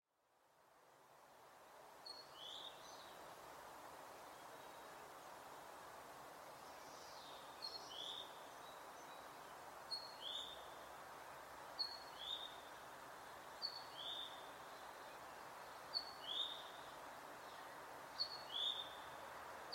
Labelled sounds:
Great Tit (Parus major)
- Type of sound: song
- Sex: male
- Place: Langgewann, Heidelberg, Baden-Württemberg, DE, Germany
- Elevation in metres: 110
- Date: 2021-03-24 06:13
- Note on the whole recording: At first, imitating a Fringilla coelebs